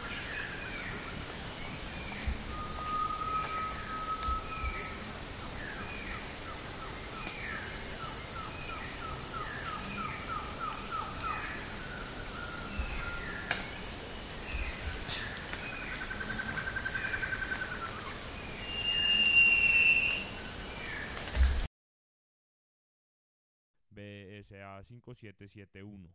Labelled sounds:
Great Jacamar (Jacamerops aureus)